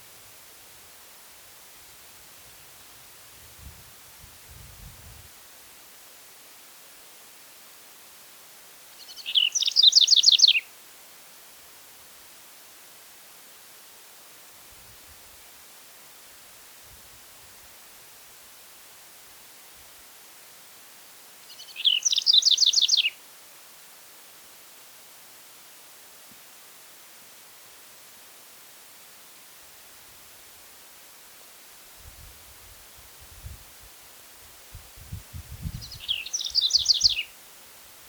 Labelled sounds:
House Wren (Troglodytes aedon)
- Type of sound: subsong
- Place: Baker Meadow, Big Pine, Inyo County, California, United States
- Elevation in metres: 1300
- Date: 2021-04-15 12:00
- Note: Audio Technica ATR 6550 Tascam DR-05 Audacity